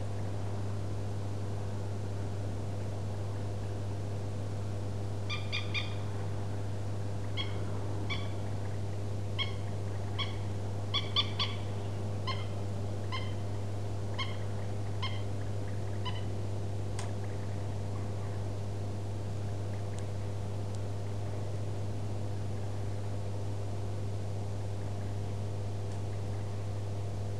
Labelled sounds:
Common Moorhen (Gallinula chloropus)